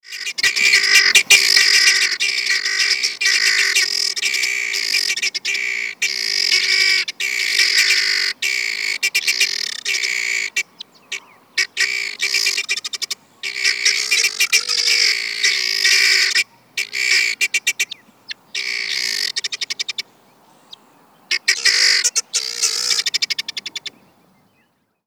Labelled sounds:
Helmeted Guineafowl (Numida meleagris)
- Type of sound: call
- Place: Moreleta Kloof Nature Reserve, Pretoria, Gauteng, South Africa
- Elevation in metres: 1500
- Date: 2016-12-29 09:30
- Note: A group of concerned guineafowl walking about in long grass in a small suburban nature reserve. These things are so loud - have to set the recorder sensitivity to nearly zero